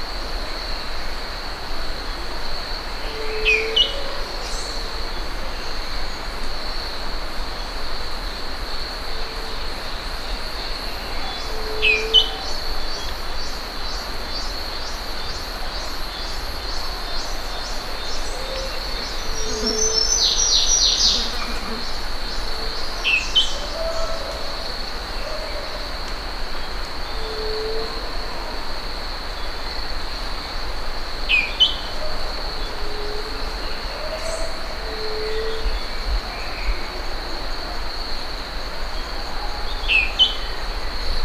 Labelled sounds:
Dwarf Tyrant-Manakin (Tyranneutes stolzmanni)
- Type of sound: song